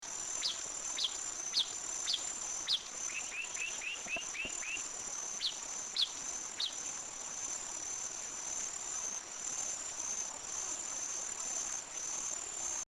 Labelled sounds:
Red-faced Cisticola (Cisticola erythrops)
- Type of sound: call
- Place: Wli-Todzi, above Wli Falls near Hohoe, Volta, Ghana
- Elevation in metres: 700
- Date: 2013-06-19 06:30